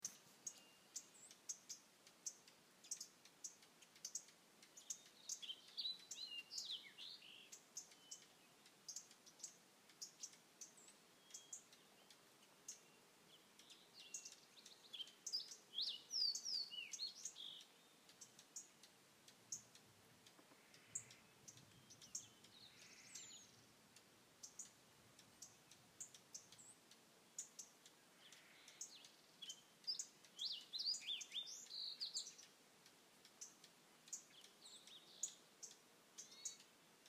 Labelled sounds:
Slate-colored Fox Sparrow (Passerella schistacea)
- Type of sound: song
- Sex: male
- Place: Columbine Campground vicinity, Nye County, Nevada, United States
- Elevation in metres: 2600
- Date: 2015-07-06 12:30
- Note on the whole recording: This bird was singing from a some mountain mahogany just uphill from a narrow corridor of riparian shrubs. There was another bird singing a little ways away and a juvenile calling nearby